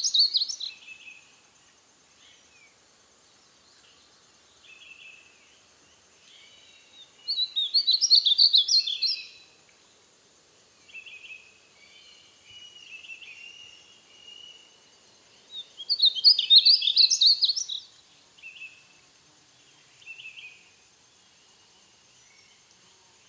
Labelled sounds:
Painted Bunting (Passerina ciris)
- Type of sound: song